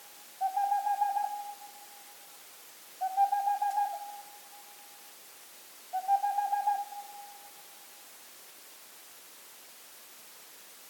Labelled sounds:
Boreal Owl (Aegolius funereus)
- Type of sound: song